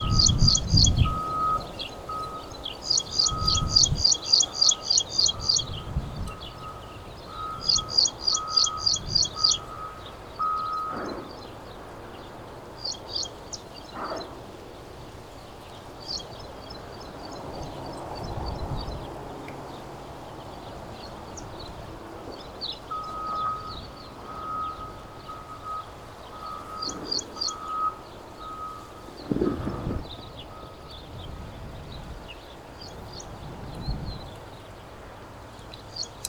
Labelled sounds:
Delicate Prinia (Prinia lepida)
- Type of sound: song
- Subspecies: lepida
- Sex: male
- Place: Safwa, Al-Qatif, Eastern Province, Saudi Arabia
- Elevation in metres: 10
- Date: 2022-04-07 08:00
- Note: One of two singing males recorded at this site